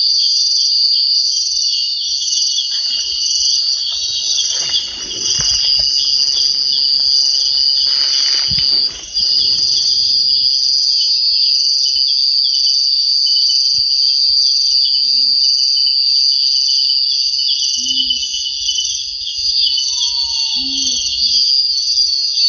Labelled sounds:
Rufous Fishing Owl (Scotopelia ussheri)
- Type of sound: call